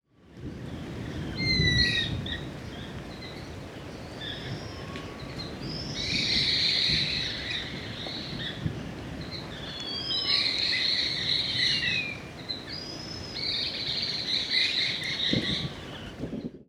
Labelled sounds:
White-throated Laughingthrush (Pterorhinus albogularis)
- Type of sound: call
- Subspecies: albogularis
- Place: Shivapuri National Park, Kathmandu, Bagmati Province, Nepal
- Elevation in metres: 2400
- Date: 2023-03-13 16:30